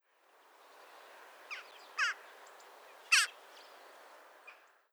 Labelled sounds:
Western Jackdaw (Coloeus monedula)
- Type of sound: call
- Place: Tartu, Tartu City, Tartu maakond, Estonia
- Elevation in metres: 60
- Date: 2022-01-10 10:00
- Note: Kjak calls. HPF NR